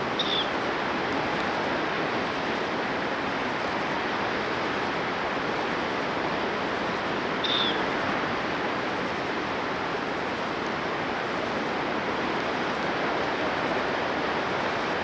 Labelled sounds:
Dunlin (Calidris alpina)
- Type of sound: flight call, nocturnal flight call
- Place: Ouessant, Finistère, Bretagne, France
- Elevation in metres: 30
- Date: 2020-08-18 01:00